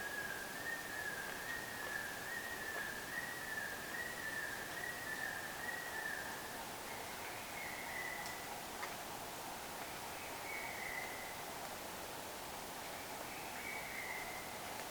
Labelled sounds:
Barred Long-tailed Cuckoo (Cercococcyx montanus)
- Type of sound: call